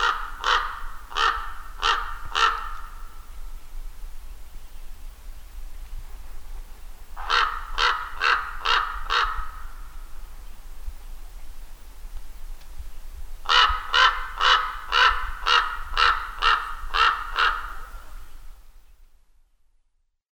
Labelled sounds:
Northern Raven (Corvus corax)
- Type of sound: call